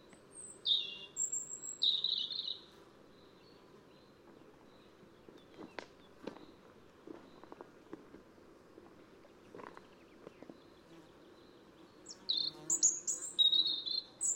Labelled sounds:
European Robin (Erithacus rubecula)
- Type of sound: song